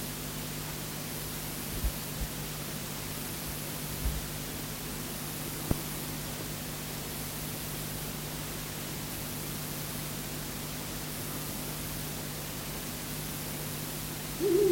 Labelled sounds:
Pere David's Owl (Strix davidi)
- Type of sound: song